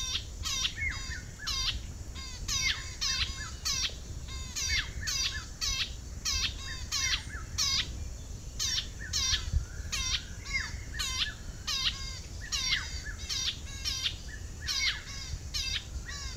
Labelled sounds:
Hartert's Camaroptera (Camaroptera harterti)
- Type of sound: call